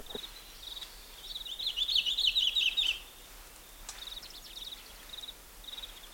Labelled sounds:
Painted Whitestart (Myioborus pictus)
- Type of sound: song
- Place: Aliso Spring, Pima County, Arizona, United States
- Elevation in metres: 1800
- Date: 2016-06-17 06:00